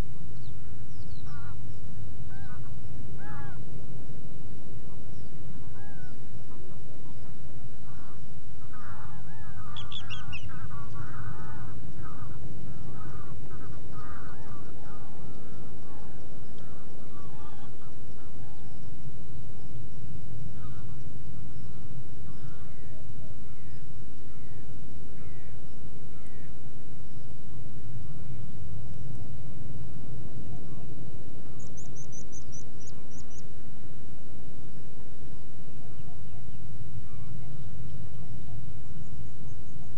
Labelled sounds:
Greylag Goose (Anser anser)
- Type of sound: flight call